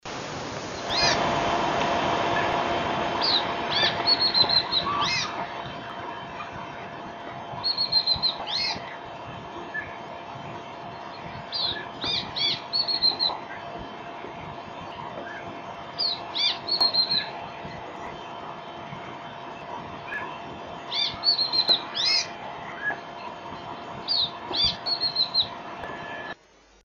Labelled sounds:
Masked Gnatcatcher (Polioptila dumicola)
- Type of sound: song
- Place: Palmar Largo, Formosa, Argentina
- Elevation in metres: 220
- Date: 2007-07-27 10:20